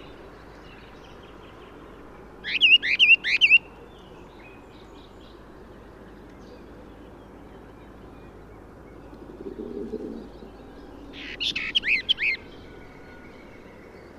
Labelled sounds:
Western Orphean Warbler (Curruca hortensis)
- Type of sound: song